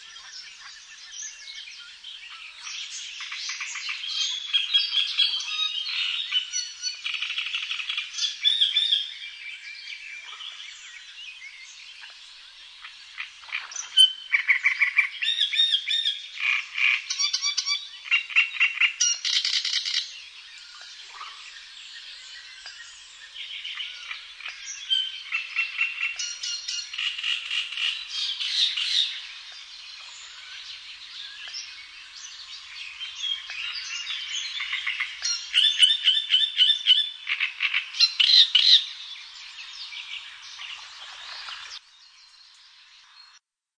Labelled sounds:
Great Reed Warbler (Acrocephalus arundinaceus)
- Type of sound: song